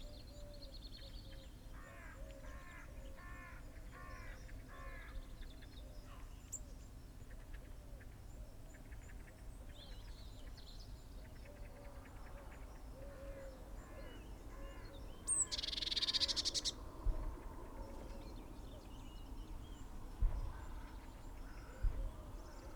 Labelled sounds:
Eurasian Blue Tit (Cyanistes caeruleus)